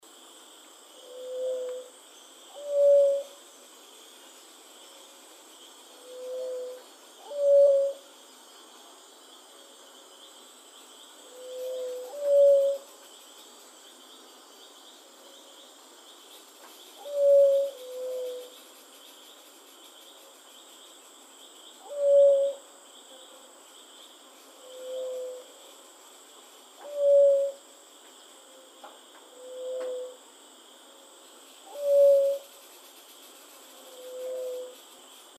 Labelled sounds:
Grey-fronted Dove (Leptotila rufaxilla)
- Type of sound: song
- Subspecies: rufaxilla
- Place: Saül, French Guiana
- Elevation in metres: 220
- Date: 2015-01-24 14:00